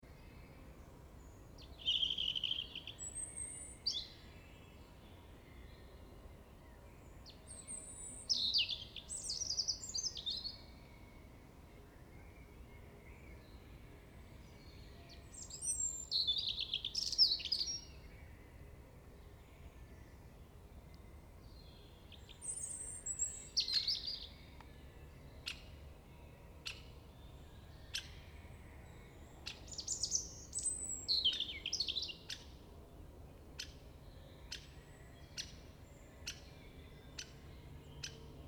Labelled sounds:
European Robin (Erithacus rubecula)
- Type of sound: song
- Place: Naturpark Stromberg-Heuchelberg, Baden-Württemberg, Germany
- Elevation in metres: 400
- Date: 2014-03-22 18:00